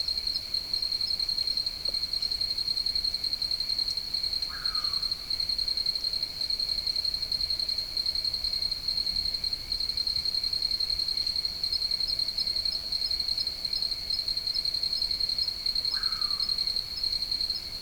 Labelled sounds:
Ocellated Poorwill (Nyctiphrynus ocellatus)
- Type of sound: song